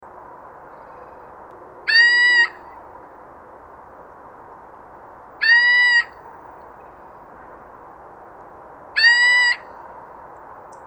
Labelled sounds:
Little Owl (Athene noctua)
- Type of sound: song
- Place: Gentbrugse Meersen (south), Destelbergen, Oost-Vlaanderen, Belgium
- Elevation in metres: 0
- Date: 2015-03-12